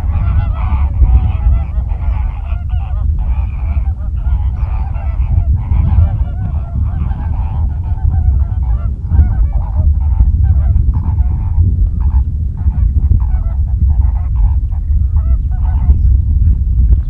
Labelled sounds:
Greater Flamingo (Phoenicopterus roseus)
- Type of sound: call